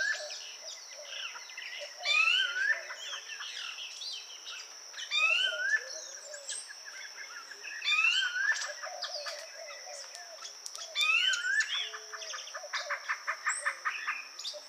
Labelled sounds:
Clay-colored Thrush (Turdus grayi)